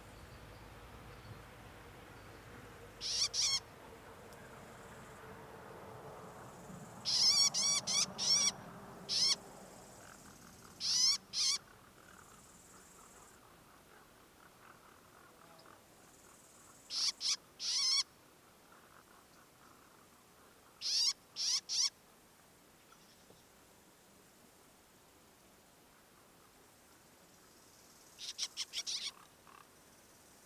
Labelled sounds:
Red-backed Shrike (Lanius collurio)